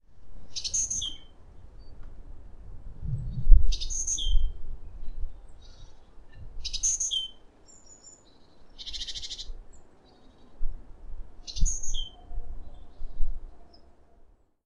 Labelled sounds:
Great Tit (Parus major)
- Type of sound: call, song
- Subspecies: newtoni
- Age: adult
- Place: Buxton Country Park, Derbyshire, England, United Kingdom
- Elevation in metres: 380
- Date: 2021-02-14 10:30
- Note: Mixture of song & call Audacity noise reduction filter used